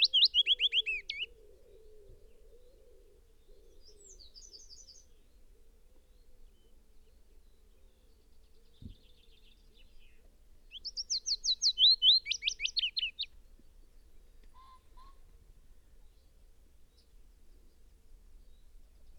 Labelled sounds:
Willow Warbler (Phylloscopus trochilus)
- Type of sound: song